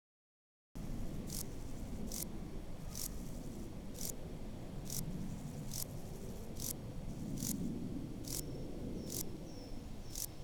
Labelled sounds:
Euchorthippus pulvinatus
- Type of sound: calling song
- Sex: male
- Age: adult
- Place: P.N. Serra de Collserola El Barcelonès (near Barcelona), Barcelona, Catalonia, Spain
- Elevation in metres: 440
- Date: 1997-09-16 12:30
- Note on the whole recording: If unsung, windy or noisy fragments are eliminated, they are marked with silence 1s. Level increased by 6dB, no equalisation. ID by Josep M. Olmo